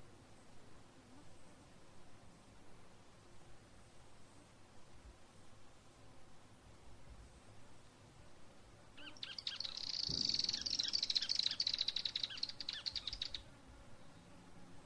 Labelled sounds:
Great Spinetail (Synallaxis hypochondriaca)